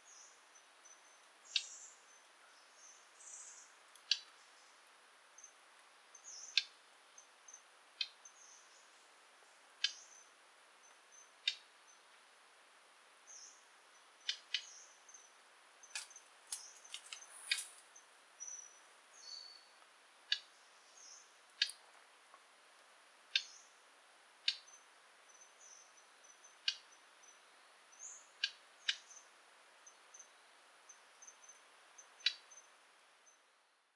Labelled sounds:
Siberian Blue Robin (Larvivora cyane)
- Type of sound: call